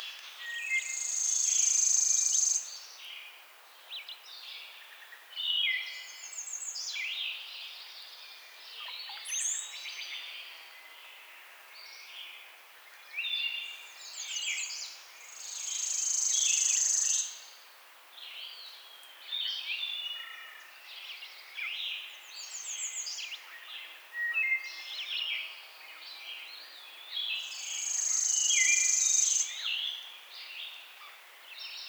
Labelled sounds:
Worm-eating Warbler (Helmitheros vermivorum)
- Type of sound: song
- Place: GWNF, Road 374, Shenandoah County, Virginia, United States
- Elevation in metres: 650
- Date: 2023-05-15 12:25